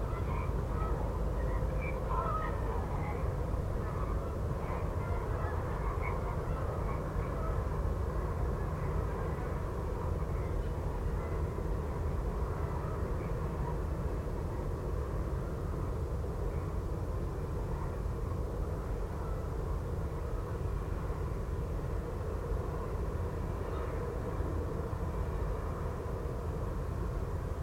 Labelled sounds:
Greater Flamingo (Phoenicopterus roseus)
- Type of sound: nocturnal flight call